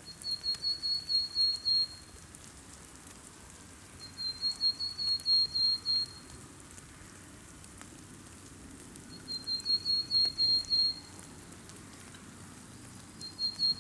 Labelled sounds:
Willow Tit (Poecile montanus)